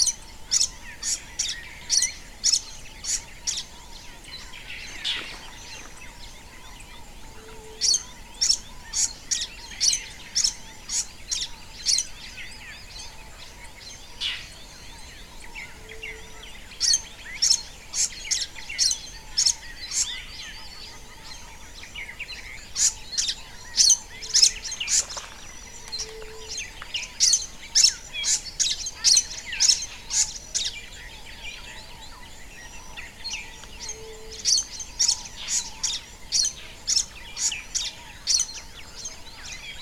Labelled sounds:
Buffy Hummingbird (Leucippus fallax)
- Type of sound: song